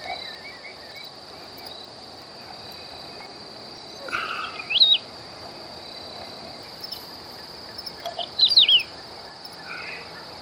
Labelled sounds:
Wedge-tailed Grass Finch (Emberizoides herbicola)
- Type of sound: song